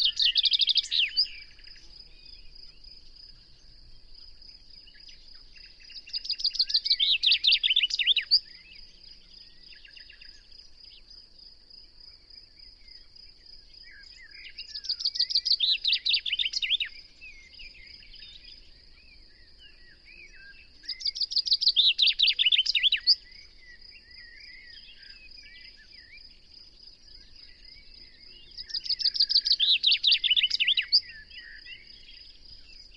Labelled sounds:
Common Chaffinch (Fringilla coelebs)